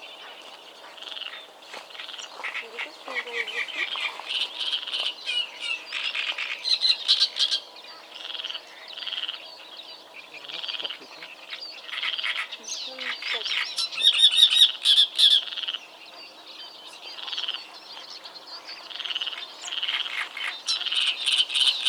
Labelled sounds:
Great Reed Warbler (Acrocephalus arundinaceus)
- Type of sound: song